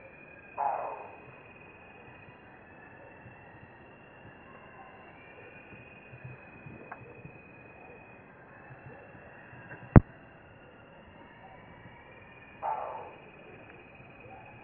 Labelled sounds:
Philippine Frogmouth (Batrachostomus septimus)
- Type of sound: call
- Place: Rajah Sikatuna NP, Bohol, Philippines
- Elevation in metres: 380
- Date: 2016-05-20 05:00